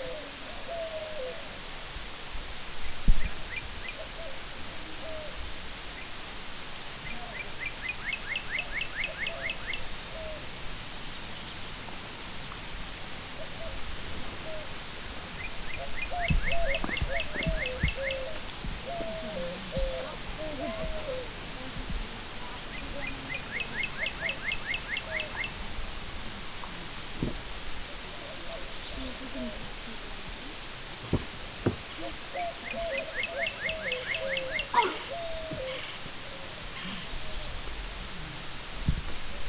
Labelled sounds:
Northern Cardinal (Cardinalis cardinalis)
- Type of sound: song